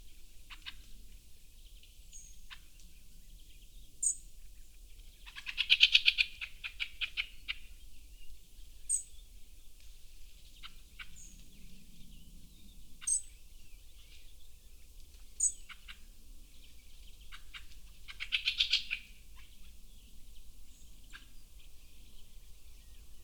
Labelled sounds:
Fieldfare (Turdus pilaris)
- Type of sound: alarm call
- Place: Marsico nuovo, Provincia di Potenza, Basilicata, Italy
- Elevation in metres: 1300
- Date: 2016-11-28 09:30